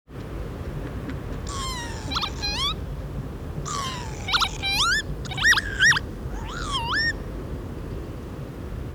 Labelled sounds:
Northern Lapwing (Vanellus vanellus)
- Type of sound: song
- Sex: male
- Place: Clonberton, Meath, County Meath, Ireland
- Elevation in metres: 30
- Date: 2022-04-24 15:00
- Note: *Recorded with parabolic dish *Habitat. Raised Bog. *Flight display with song